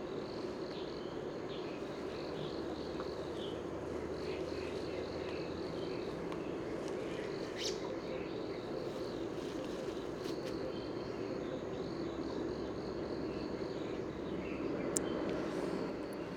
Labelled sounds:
Black-naped Monarch (Hypothymis azurea)
- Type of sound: call